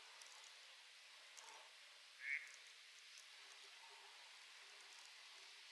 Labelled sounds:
Gadwall (Mareca strepera)
- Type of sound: call, flight call
- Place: 碧海金沙, Fengxian, Shanghai, Shanghai, China
- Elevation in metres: 0
- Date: 2023-11-18 09:25